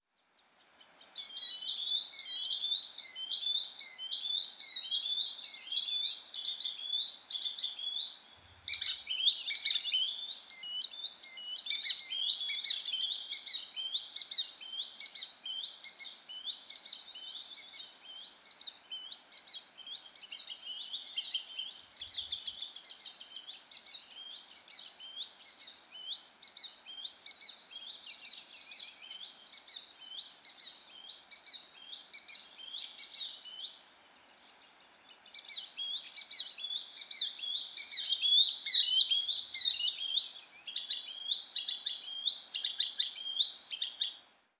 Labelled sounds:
Green Sandpiper (Tringa ochropus)
- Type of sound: song
- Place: Vindeln, Vindeln Municipality, Västerbottens län, Sweden
- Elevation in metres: 170
- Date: 2021-05-25 19:00